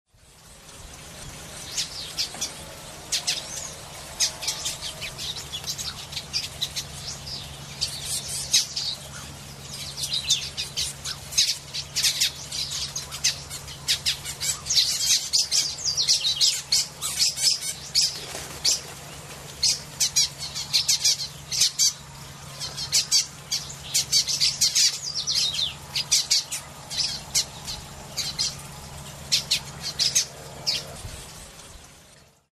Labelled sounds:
Parrot-billed Seedeater (Sporophila peruviana)
- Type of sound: call, song
- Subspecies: devronis
- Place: Isla Costa Rica, Archipiélago de Jambelí, El Oro, Peru
- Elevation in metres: 0
- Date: 2012-07-27 10:00